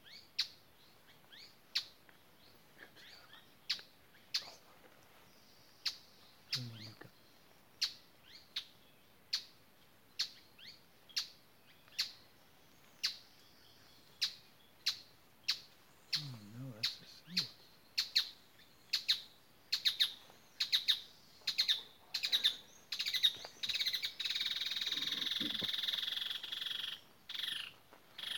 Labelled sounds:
Ash-colored Tapaculo (Myornis senilis)